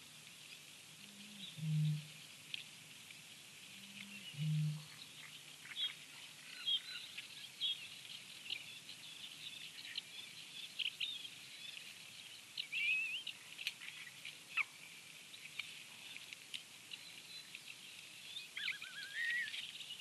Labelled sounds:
Eurasian Bittern (Botaurus stellaris)
- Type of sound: begging call, call, song
- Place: Engures ezers, Latvia
- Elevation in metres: 0
- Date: 2017-05-12 07:14